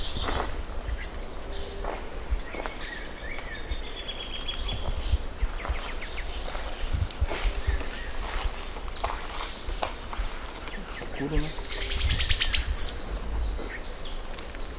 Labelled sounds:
Olive-green Tanager (Orthogonys chloricterus)
- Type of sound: song
- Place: Angra dos Reis, Angra dos Reis, Rio de Janeiro, Brazil
- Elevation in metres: 20
- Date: 2016-12-20 07:30